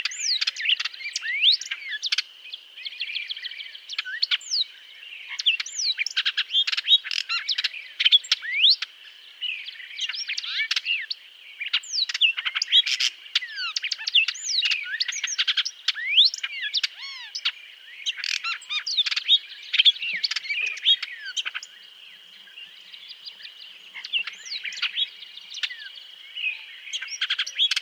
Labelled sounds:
Hooded Oriole (Icterus cucullatus)
- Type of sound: dawn song